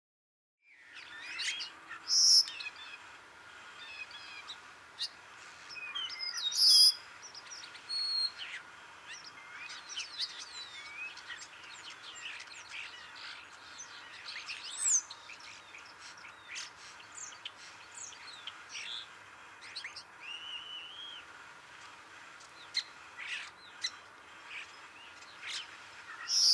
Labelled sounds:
Common Starling (Sturnus vulgaris)
- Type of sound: song
- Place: Park Point area, Duluth, Minnesota, United States
- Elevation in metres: 190
- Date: 2014-10-23 07:50